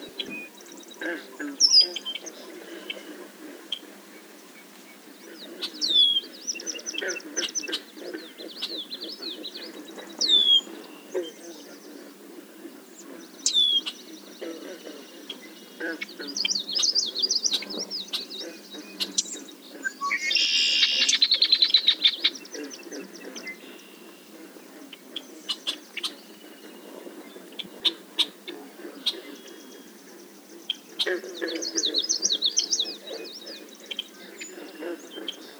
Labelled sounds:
Red-winged Blackbird (Agelaius phoeniceus)